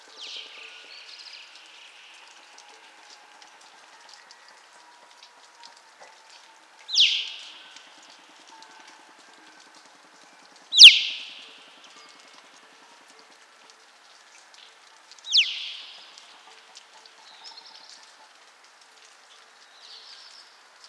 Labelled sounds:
Alpine Chough (Pyrrhocorax graculus)
- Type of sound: flight call
- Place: Le Reposoir, Haute-Savoie, Auvergne-Rhône-Alpes, France
- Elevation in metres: 1900
- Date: 2020-06-11 07:00